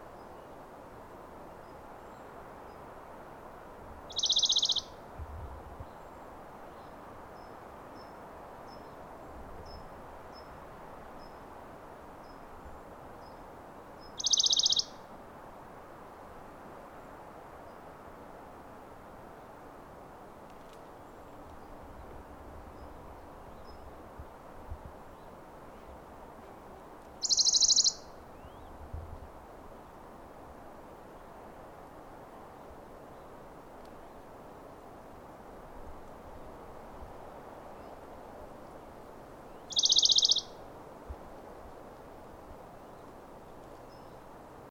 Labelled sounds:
Western Bonelli's Warbler (Phylloscopus bonelli)
- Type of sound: song